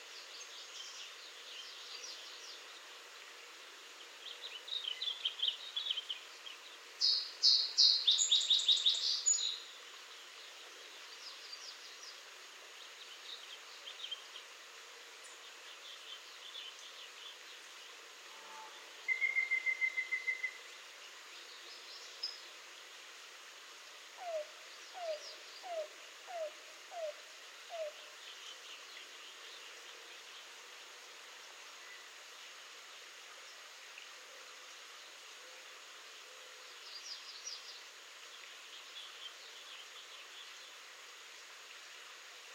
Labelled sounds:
Yellow-billed Cuckoo (Coccyzus americanus)
- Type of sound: song